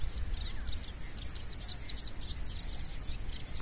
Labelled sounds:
Common Reed Bunting (Emberiza schoeniclus)
- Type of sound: song
- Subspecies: witherbyi
- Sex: male
- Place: L' Encanyissada, Spain
- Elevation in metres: 5
- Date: 2023-05-06 10:30
- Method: in the hand